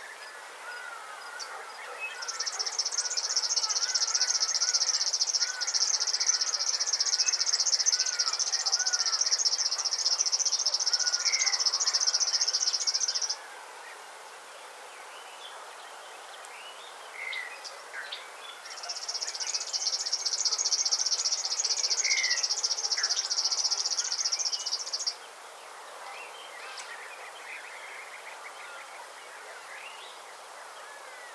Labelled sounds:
River Warbler (Locustella fluviatilis)
- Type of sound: song